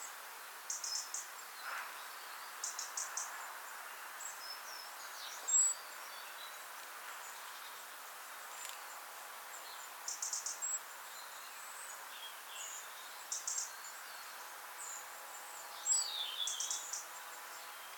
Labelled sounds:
Common Firecrest (Regulus ignicapilla)
- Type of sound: call